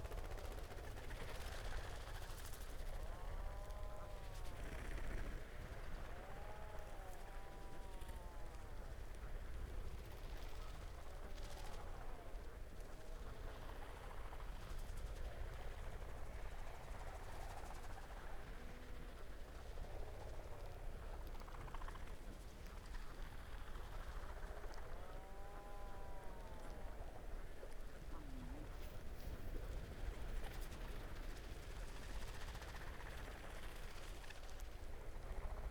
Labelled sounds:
Atlantic Puffin (Fratercula arctica)